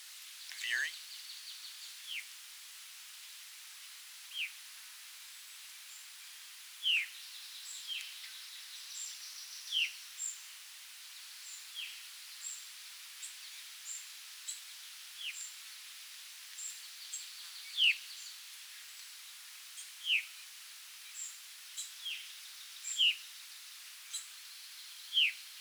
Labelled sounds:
Veery (Catharus fuscescens)
- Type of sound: call
- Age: adult
- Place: Ridgeway Rd Rail Trail, Tompkins County, New York, United States
- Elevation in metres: 300
- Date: 2022-07-20 11:36